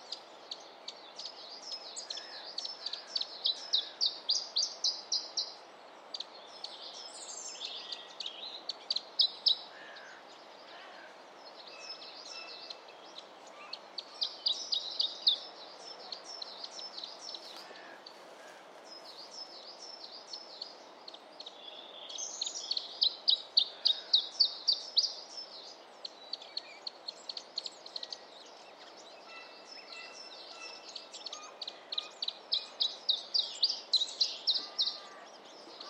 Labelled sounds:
Iberian Chiffchaff (Phylloscopus ibericus)
- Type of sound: subsong